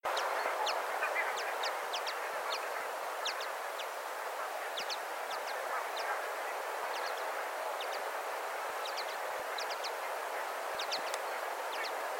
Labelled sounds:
Twite (Linaria flavirostris)
- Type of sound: call
- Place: Gedser, Kroghage, Denmark
- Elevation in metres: 2
- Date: 2017-11-04 09:56